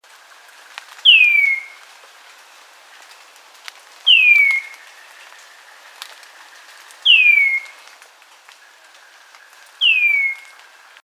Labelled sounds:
Streaked Wren-Babbler (Gypsophila brevicaudata)
- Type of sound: song
- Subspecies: stevensi
- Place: Tam Dao, Vietnam
- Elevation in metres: 1100
- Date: 2009-03-12